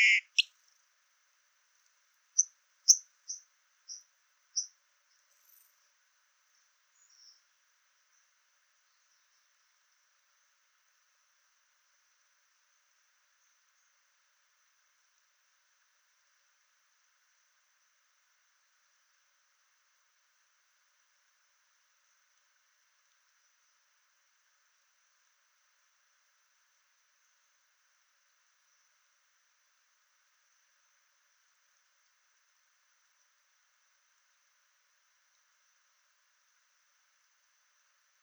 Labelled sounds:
White-throated Dipper (Cinclus cinclus)
- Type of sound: song